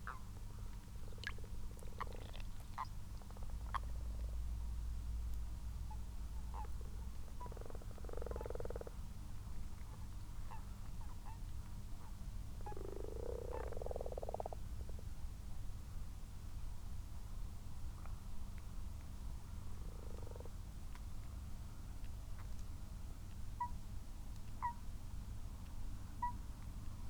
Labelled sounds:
Common Frog (Rana temporaria)
- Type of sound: advertisement call